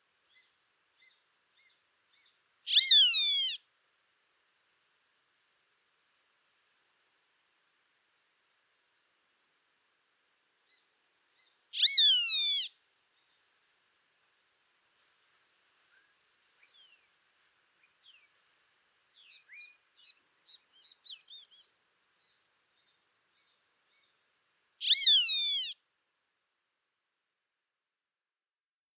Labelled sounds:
Roadside Hawk (Rupornis magnirostris)
- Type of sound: call